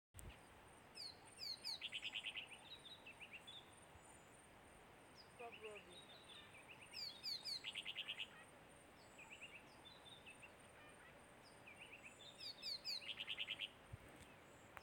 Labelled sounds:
Rattling Cisticola (Cisticola chiniana)
- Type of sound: song
- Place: oljoro arusha, Tanzania
- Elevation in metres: 1000
- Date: 2020-02-14 11:31